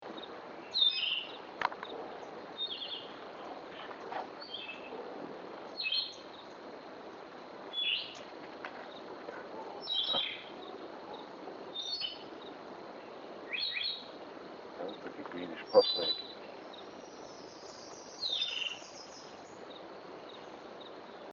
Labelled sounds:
Andean Solitaire (Myadestes ralloides)
- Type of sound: call
- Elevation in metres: 2100
- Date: 2014-07-19 08:30